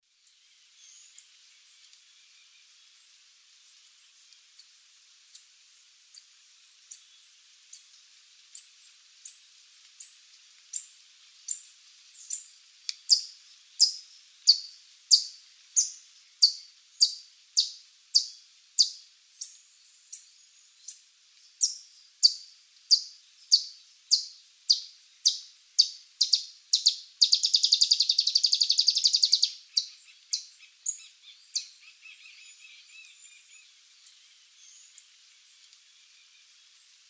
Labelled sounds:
Common Bush Tanager (Chlorospingus flavopectus)
- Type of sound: dawn song
- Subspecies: phaeocephalus
- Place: Napo: upper Cordillera de los Huacamayos, Ecuador
- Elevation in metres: 2250